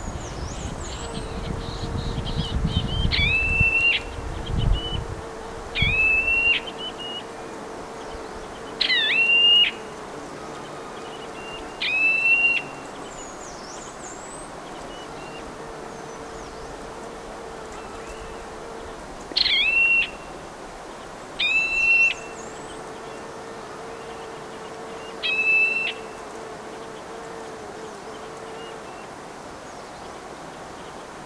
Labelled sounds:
Siberian Nuthatch (Sitta arctica)